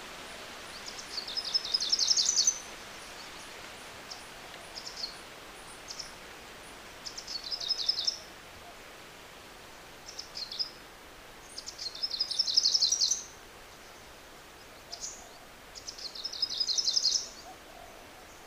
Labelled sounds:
Grey-breasted Prinia (Prinia hodgsonii)